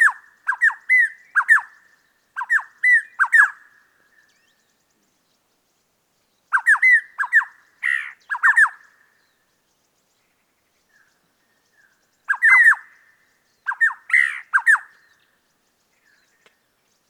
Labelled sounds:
Rusty-cheeked Scimitar Babbler (Erythrogenys erythrogenys)
- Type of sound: song